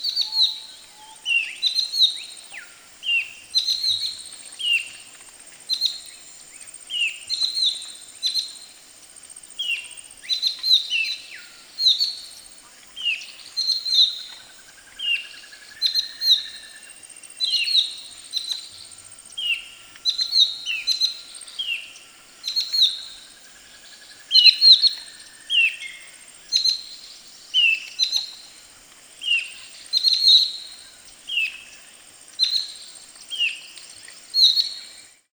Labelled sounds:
Red-billed Pied Tanager (Lamprospiza melanoleuca)
- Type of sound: song